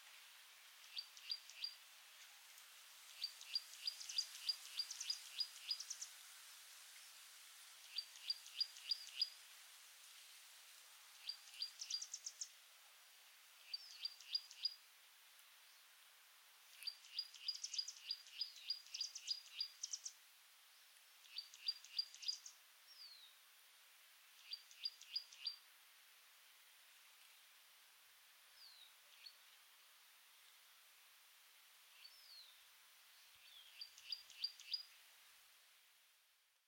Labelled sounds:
Tawny-flanked Prinia (Prinia subflava)
- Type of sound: song